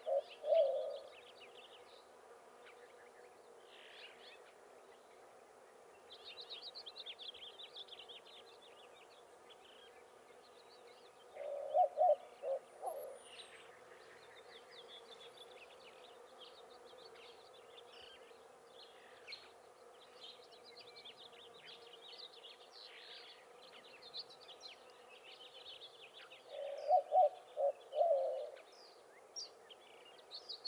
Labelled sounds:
White-winged Dove (Zenaida asiatica)
- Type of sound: song